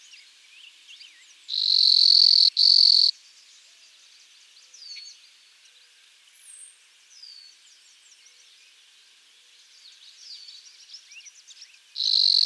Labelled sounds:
Clay-colored Sparrow (Spizella pallida)
- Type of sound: song